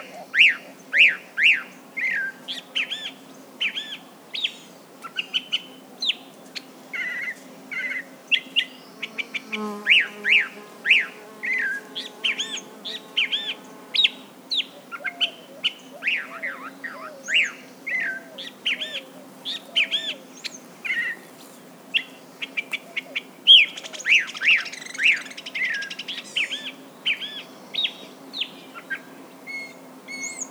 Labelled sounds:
Ocellated Thrasher (Toxostoma ocellatum)
- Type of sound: song